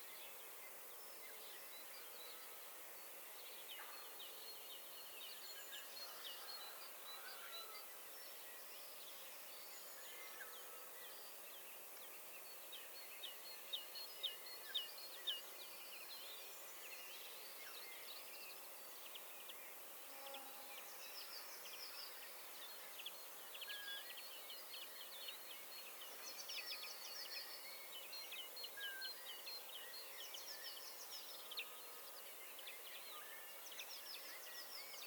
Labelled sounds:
Common Blackbird (Turdus merula)